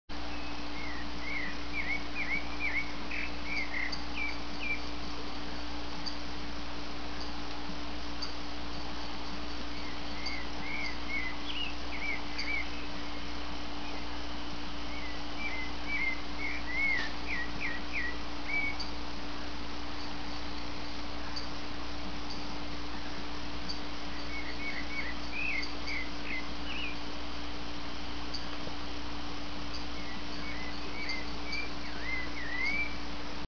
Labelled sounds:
Pale-breasted Thrush (Turdus leucomelas)
- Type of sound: song
- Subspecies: leucomelas
- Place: Rio Bonito de Baixo - Nova Friburgo - RJ, Brazil
- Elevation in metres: 850
- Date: 2013-12-01 10:30